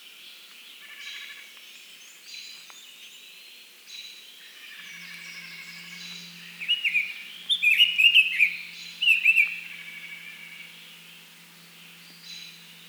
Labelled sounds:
Summer Tanager (Piranga rubra)
- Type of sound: song